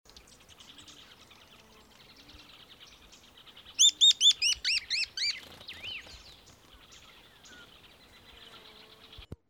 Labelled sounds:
Black-crested Tit-Tyrant (Anairetes nigrocristatus)
- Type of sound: song
- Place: Bosque Cachil, Peru
- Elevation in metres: 2500
- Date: 2010-07-20 07:25